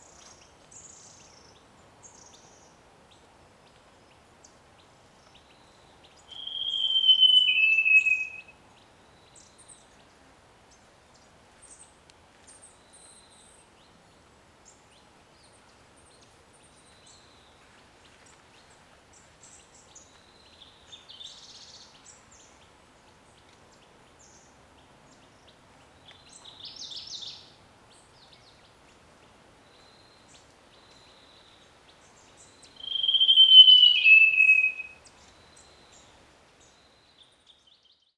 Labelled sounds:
Black-headed Sibia (Heterophasia desgodinsi)
- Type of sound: song